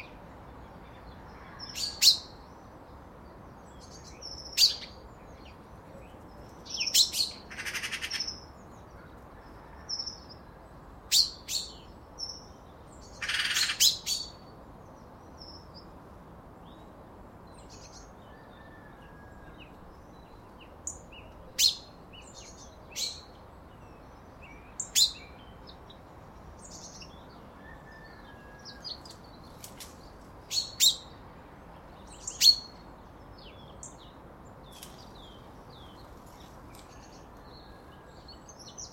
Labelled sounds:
Common Chaffinch (Fringilla coelebs)